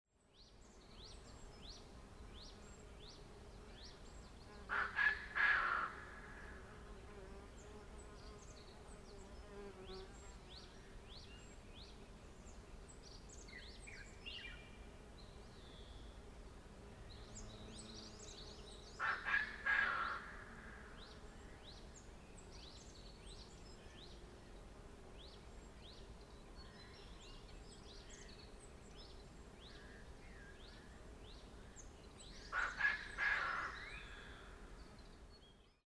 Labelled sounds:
Koklass Pheasant (Pucrasia macrolopha)